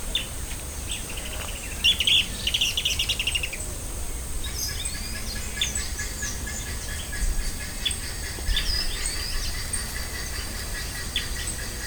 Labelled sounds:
Small-billed Elaenia (Elaenia parvirostris)
- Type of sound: call, song
- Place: Lagoa de Sombrio, Balneário Gaivota, State of Santa Catarina, Brazil
- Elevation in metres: 0
- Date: 2014-10-24 08:30